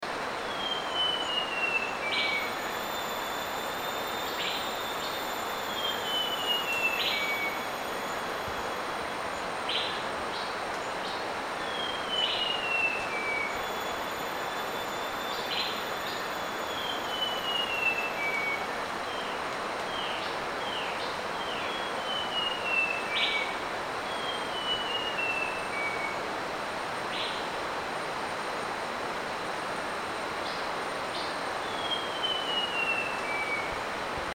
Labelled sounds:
Moustached Babbler (Malacopteron magnirostre)
- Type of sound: song
- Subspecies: magnirostre
- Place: Perak; Bukit Kinta, Sungai Pacat, Malaysia
- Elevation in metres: 150
- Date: 2009-11-24 06:40
- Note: Natural song just after dawn, singing from low levels in 'mature' patch of otherwise highly degraded forest with excellent understory and leaf litter etc